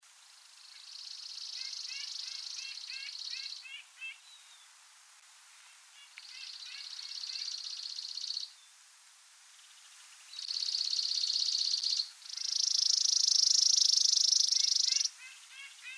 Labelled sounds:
Chipping Sparrow (Spizella passerina)
- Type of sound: song
- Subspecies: arizonae
- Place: Hunter Mountain, Death Valley National Park, Inyo County, United States
- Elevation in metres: 2000
- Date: 1995-04-06
- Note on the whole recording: two birds counter-singing